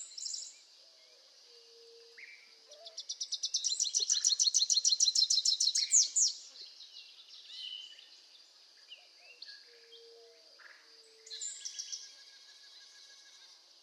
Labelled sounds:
Rufous-capped Warbler (Basileuterus rufifrons)
- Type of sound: song